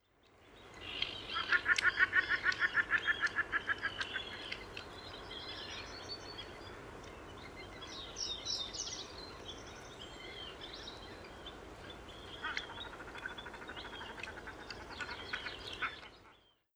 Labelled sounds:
Common Shelduck (Tadorna tadorna)
- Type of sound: call
- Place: Fårskäret, Nordmaling Municipality, Västerbottens län, Sweden
- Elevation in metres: 0
- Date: 2021-05-13 08:00